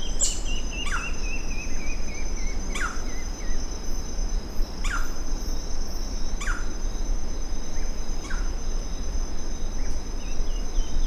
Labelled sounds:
Stresemann's Bristlefront (Merulaxis stresemanni)
- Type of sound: call